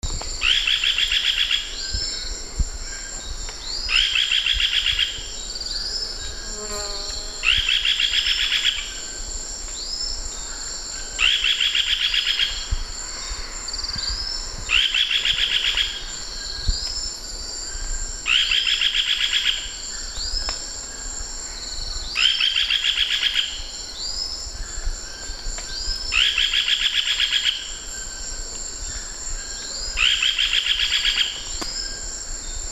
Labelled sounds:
Para Foliage-gleaner (Automolus paraensis)
- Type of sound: call
- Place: Porto de Moz, Para, Brazil
- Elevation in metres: 40
- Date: 2012-02-11 10:00